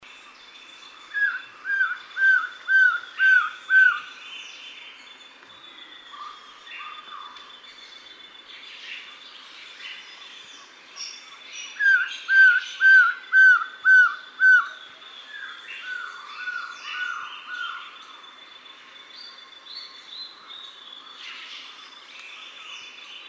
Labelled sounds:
Black-throated Trogon (Trogon rufus)
- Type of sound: song
- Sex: female, male
- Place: Parque Estadual Intervales. Barra Grande, Brazil
- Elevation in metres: 800
- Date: 2003-10-30 07:46
- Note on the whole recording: montane forest - in first part female in foreground, in second part male in foreground